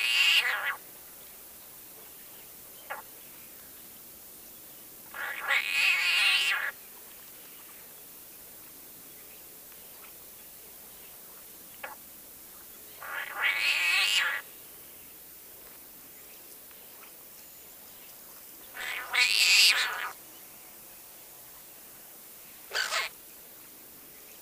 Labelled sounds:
Tricolored Blackbird (Agelaius tricolor)
- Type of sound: song